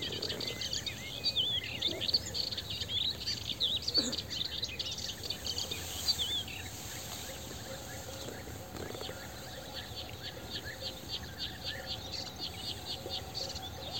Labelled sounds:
Sardinian Warbler (Curruca melanocephala)
- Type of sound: song